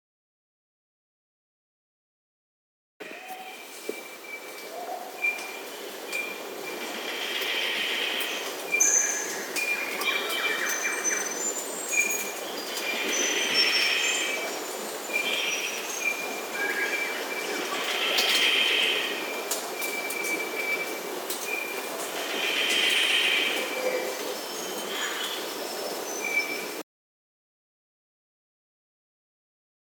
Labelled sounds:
Golden Bowerbird (Prionodura newtoniana)
- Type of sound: song
- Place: Upper Barron, Tablelands Regional, Queensland, Australia
- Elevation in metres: 950
- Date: 2008-08-07 07:15